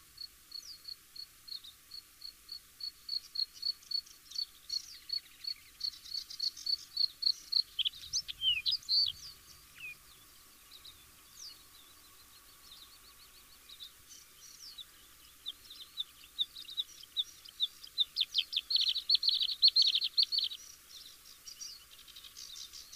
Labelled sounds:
Bluethroat (Luscinia svecica)
- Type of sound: song